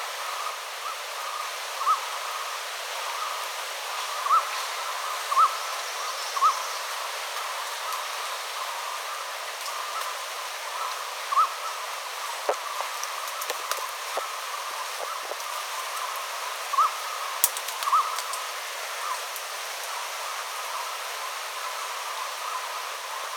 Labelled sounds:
Golden-throated Barbet (Psilopogon franklinii)
- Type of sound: song